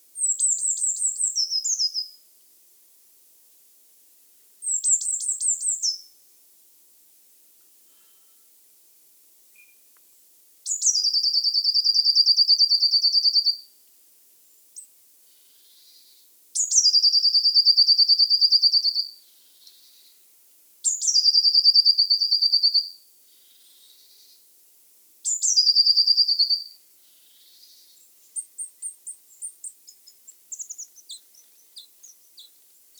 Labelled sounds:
Eurasian Blue Tit (Cyanistes caeruleus)
- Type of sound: song